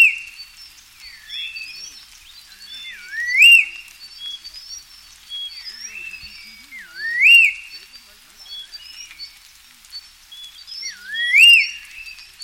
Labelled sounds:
Red-winged Laughingthrush (Trochalopteron formosum)
- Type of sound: song